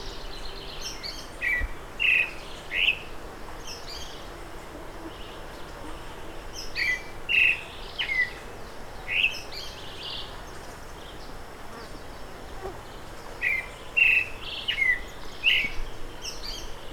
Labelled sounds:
Creamy-bellied Thrush (Turdus amaurochalinus)
- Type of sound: song
- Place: Victoria, Entre Ríos, Argentina
- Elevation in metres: 10
- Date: 2023-12-02 12:05